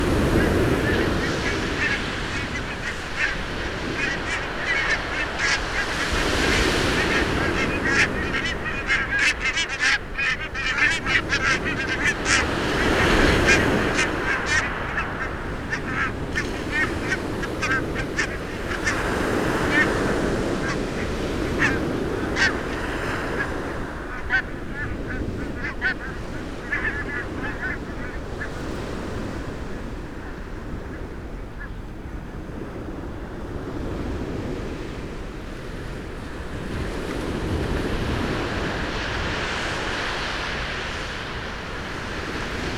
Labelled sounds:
Barnacle Goose (Branta leucopsis)
- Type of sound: song
- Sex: male
- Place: Suffolk Coastal District (near Saxmundham), Suffolk, England, United Kingdom
- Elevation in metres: 0
- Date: 2012-09-15 06:22
- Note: Barnacle geese flight calls ... not filtered ... parabolic ... geese and waves